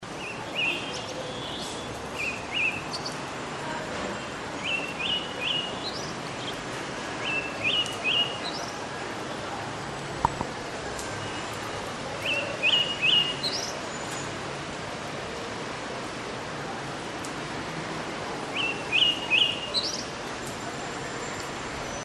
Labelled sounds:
Chiguanco Thrush (Turdus chiguanco)
- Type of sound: song
- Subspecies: conradi
- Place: Hoya de Loja - Área Urbana, Ecuador
- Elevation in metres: 2100
- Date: 2012-10-12 17:30
- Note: Recorded for several days in the same place (downtown), this bird is very well adapted to the city